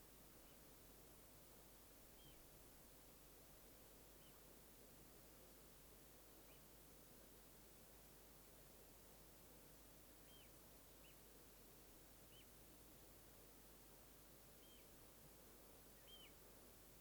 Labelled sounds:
Eurasian Oystercatcher (Haematopus ostralegus)
- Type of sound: nocturnal flight call